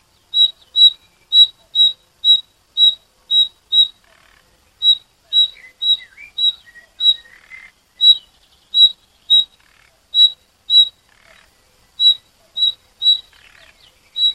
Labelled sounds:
Common Nightingale (Luscinia megarhynchos)
- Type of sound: call